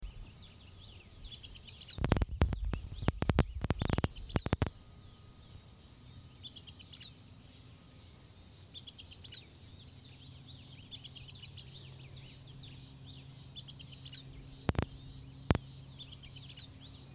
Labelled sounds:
Southern Beardless Tyrannulet (Camptostoma obsoletum)
- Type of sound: call, dawn song
- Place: Santa Bárbara Ecological Station, São Paulo, Brazil
- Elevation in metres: 650
- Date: 2012-10-27 06:35